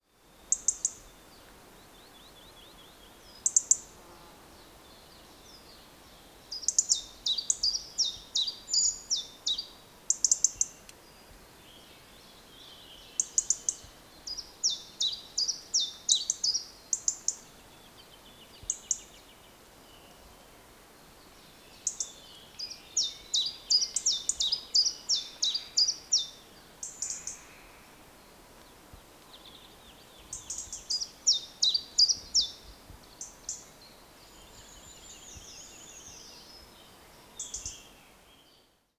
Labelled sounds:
European Robin (Erithacus rubecula)
- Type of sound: call
- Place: Fridefont, Cantal, Auvergne Rhône-Alpes, France
- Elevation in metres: 850
- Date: 2016-04-10 11:05